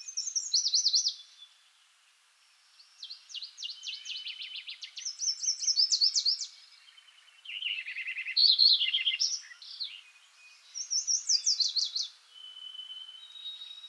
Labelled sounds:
Lincoln's Sparrow (Melospiza lincolnii)
- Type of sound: song